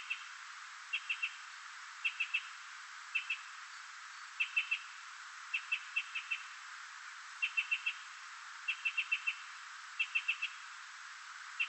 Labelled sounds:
Red Crossbill (Loxia curvirostra)
- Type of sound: call